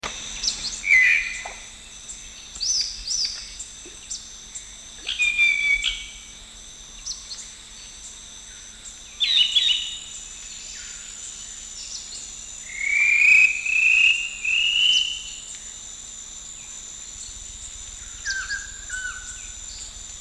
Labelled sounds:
Lawrence's Thrush (Turdus lawrencii)
- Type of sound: song
- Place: Cristalino Jungle Lodge, MT, Brazil
- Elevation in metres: 240
- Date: 2004-04-04
- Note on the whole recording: Previously published on AVoCet as AV10090. Certainty: 100%. ID determined by: not specifically indicated; recordist normally sees birds recorded and indicates if any question; distinctive. GPS: Google Earth